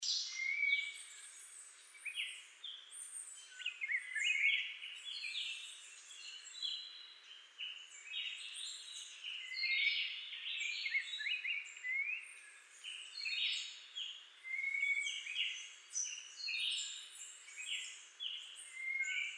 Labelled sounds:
Ruddy-capped Nightingale-Thrush (Catharus frantzii)
- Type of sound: call
- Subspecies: chiapensis
- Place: Campamento El Triunfo, Chiapas, Mexico
- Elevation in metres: 2000
- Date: 2015-03-25 06:40
- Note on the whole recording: 2nd recording of this individual; ID later by Amy McAndrews and Jorge Montejo; subspecies my best guess (I find Phillips 1991 unclear versus alticola)